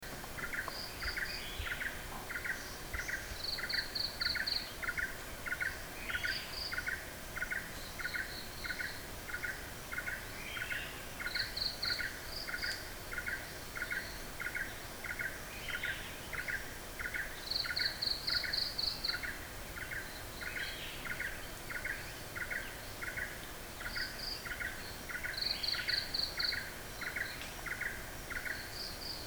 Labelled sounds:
Blue-eared Barbet (Psilopogon duvaucelii)
- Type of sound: song
- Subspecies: cyanotis
- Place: Prey Srorng Community Forest, Oddar Meanchey Province, Cambodia
- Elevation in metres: 60
- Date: 2010-11-17 09:15